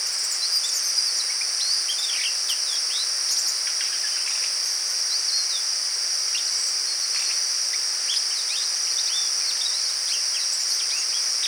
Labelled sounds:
Little Pied Flycatcher (Ficedula westermanni)
- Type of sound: song